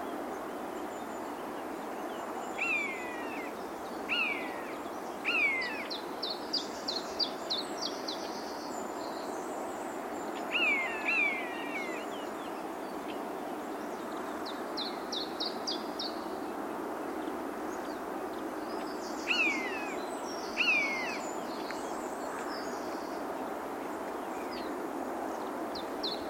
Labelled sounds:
Common Buzzard (Buteo buteo)
- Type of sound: call